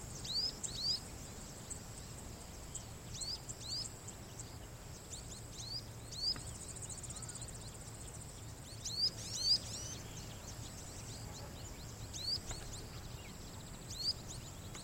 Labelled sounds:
Winding Cisticola (Cisticola marginatus)
- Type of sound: call
- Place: Nairobi National Park (near Nairobi), Nairobi, Kenya
- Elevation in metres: 1600
- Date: 2015-05-31 14:00